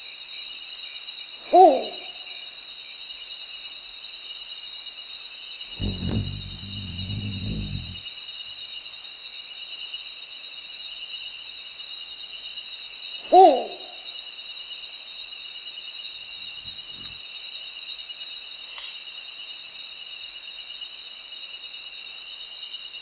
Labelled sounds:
Black-banded Owl (Strix huhula)
- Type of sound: call